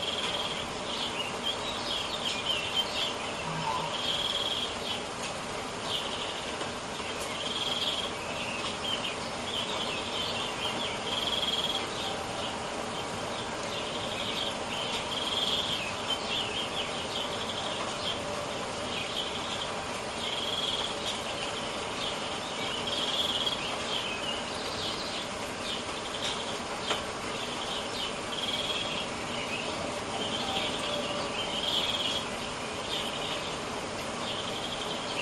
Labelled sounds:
Song Thrush (Turdus philomelos)
- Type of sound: song